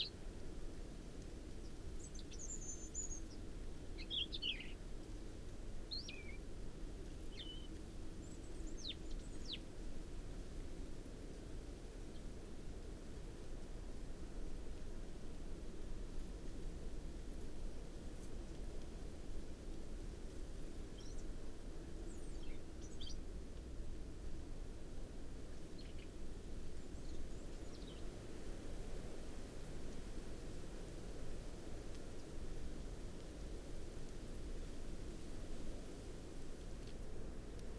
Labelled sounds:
European Robin (Erithacus rubecula)
- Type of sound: song